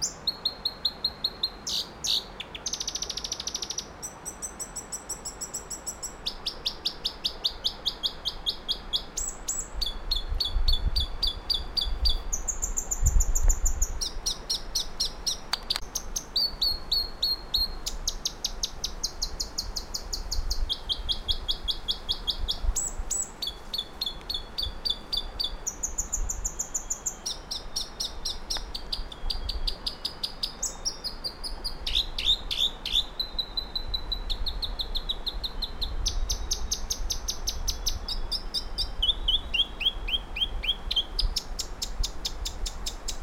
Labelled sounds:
South Island Robin (Petroica australis)
- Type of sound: song